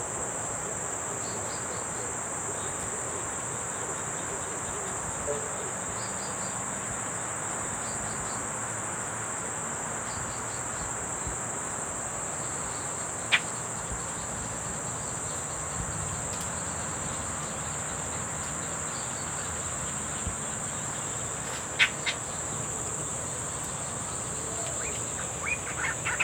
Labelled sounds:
Yellow-throated Leaflove (Atimastillas flavicollis)
- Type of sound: song